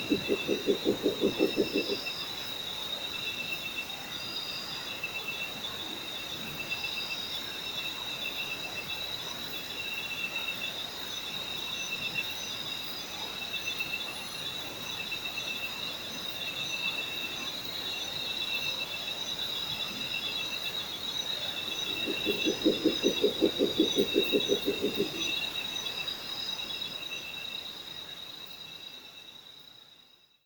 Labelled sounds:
Spectacled Owl (Pulsatrix perspicillata)
- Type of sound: alarm call